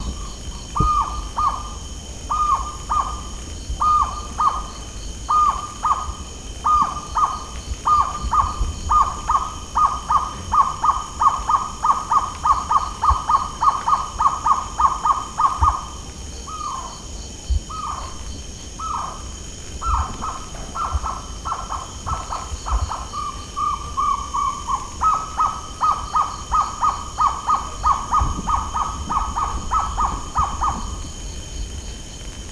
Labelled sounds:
Jungle Owlet (Glaucidium radiatum)
- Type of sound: song
- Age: adult
- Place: Kumily, Idukki, Kerala, India
- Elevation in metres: 900
- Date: 2020-05-04 22:05
- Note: One individual started calling and another individual also joined and vocalised together for 31 seconds. Then 30-45 minute they called again